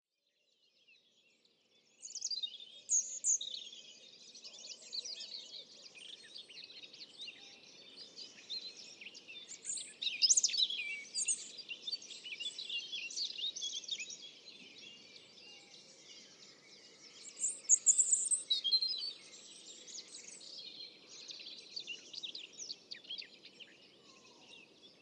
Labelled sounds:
European Robin (Erithacus rubecula)
- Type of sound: song
- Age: adult
- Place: Arrondissement de Vannes (near Peillac), Morbihan, Brittany, France
- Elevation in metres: 10
- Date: 2024-03-31 08:47